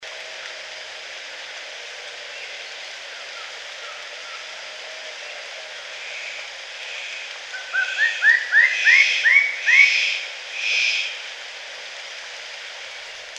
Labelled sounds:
Lesser Bird-of-paradise (Paradisaea minor)
- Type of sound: call
- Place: Anji Valley nr Mt Hagen Enga province, Papua New Guinea
- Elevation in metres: 2000
- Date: 2007-07-03 07:45